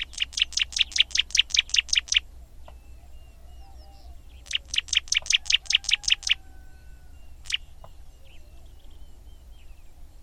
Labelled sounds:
Grey-backed Camaroptera (Camaroptera brevicaudata)
- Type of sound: song